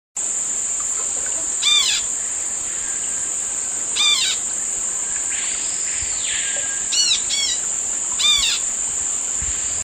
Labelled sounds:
Guianan Streaked Antwren (Myrmotherula surinamensis)
- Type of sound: alarm call
- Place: Saint-Eugène, Petit Saut lake, French Guiana
- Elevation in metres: 50
- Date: 2004-10-08